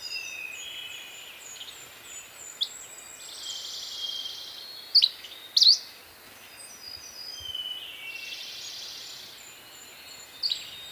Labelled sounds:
American Dusky Flycatcher (Empidonax oberholseri)